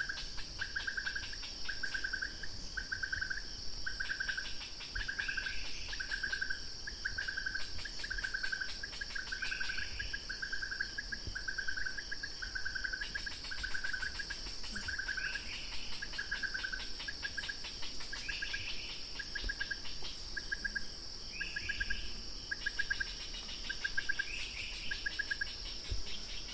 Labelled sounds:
Speckled Tinkerbird (Pogoniulus scolopaceus)
- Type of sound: song